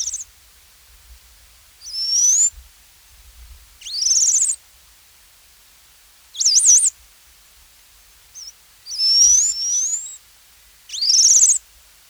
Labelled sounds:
Grey-winged Inca Finch (Incaspiza ortizi)
- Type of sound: song